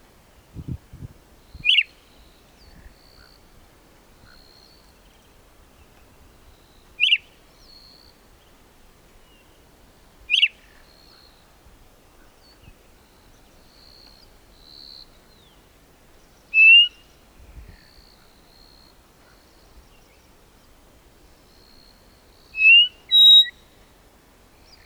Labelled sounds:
Eastern Clapper Lark (Mirafra fasciolata)